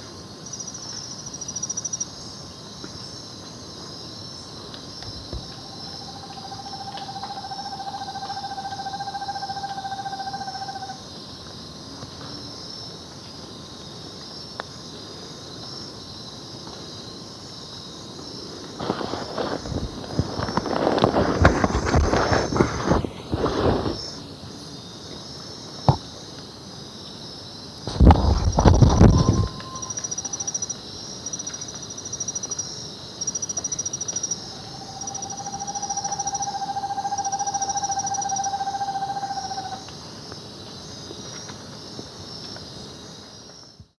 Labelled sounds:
Foothill Screech Owl (Megascops roraimae)
- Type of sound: song